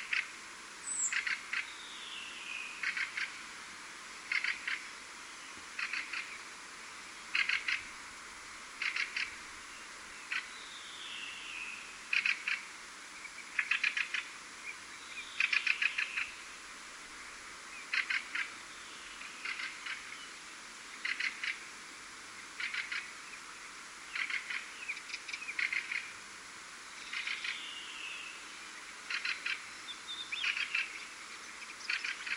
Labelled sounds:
Fieldfare (Turdus pilaris)